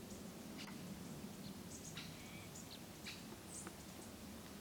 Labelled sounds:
Red Crossbill (Loxia curvirostra)
- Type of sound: flight call
- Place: Felton, Santa Cruz County, California, United States
- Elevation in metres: 190
- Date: 2015-10-23 09:30
- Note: 90% cloud cover, Beaufort 0, 50 F. Single bird flying over heading NW, calling about a dozen times